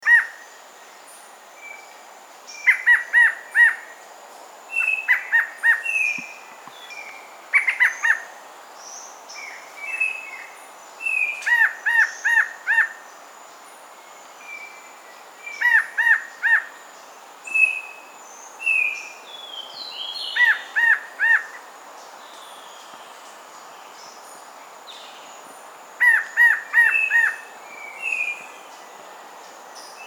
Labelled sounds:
Black-hooded Antshrike (Thamnophilus bridgesi)
- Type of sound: call
- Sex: male
- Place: Carara NP Loop trail, Costa Rica
- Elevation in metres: 90
- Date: 2016-11-20 12:54